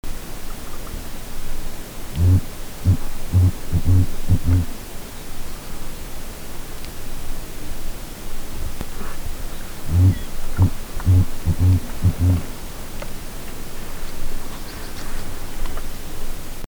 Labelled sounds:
Dusky Grouse (Dendragapus obscurus)
- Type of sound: call, song, calls made whilst displaying
- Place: Black Canyon of the Gunnison NP--South Rim, Montrose County, Colorado, United States
- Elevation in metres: 2400
- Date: 2015-04-21 18:54